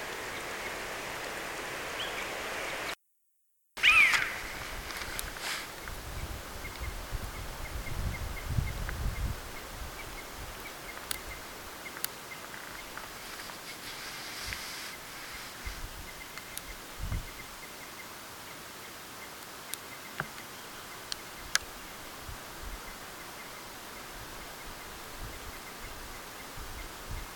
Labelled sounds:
Siberian Jay (Perisoreus infaustus)
- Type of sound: call, imitation
- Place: Lövtjärn, Ockelbo, Gästrikland, Sweden
- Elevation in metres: 320
- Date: 2020-03-20 09:14
- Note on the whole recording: SNR 25dB(ISO/ITU) Handling noise ceases 00:45-